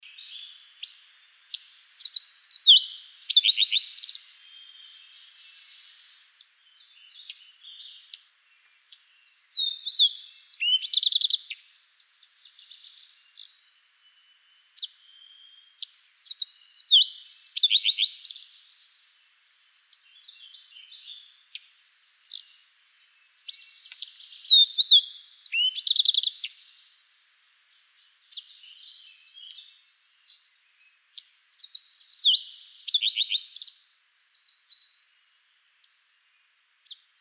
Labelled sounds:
Sooty Fox Sparrow (Passerella unalaschcensis)
- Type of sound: song
- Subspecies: chilcatensis
- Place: Fish Creek, near Hyder, Alaska, United States
- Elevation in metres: 40
- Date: 2014-06-23 14:08
- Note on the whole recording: This is a "Sooty" Fox Sparrow, the subspecies a recently-described one (different Webster, no relation!), for "onshore" fuliginosa that had been noted as different from fuliginosa at least starting with Swarth. Of more interest, the localities at which we saw and recorded chilcatensis are only 20-30 km from the Salmon Glacier locality (from which Andrew Spencer also has records) for what I am calling altivagans, of the "Slate-colored" group. The birds differ in plumage, habitat (chilcatensis is in thickets in wet, lowland sites, altivagans in subalpine or treeline stunted conifers, about 800m in elevation as a gap, although my coverage of that transect was brief and I don't know the limits of either), and somewhat in song. [Webster, J.D. Proc. Biol. Soc. Wash. 1983 for chilcatensis]; 3rd recording of this individual, per ann., "delayed RPB", but not sure how long (I photographed between 2nd and 3rd cuts) the delay was; using a call note and an interesting buzz as intros, and a chup similar to the altivagans up the mountain as a final note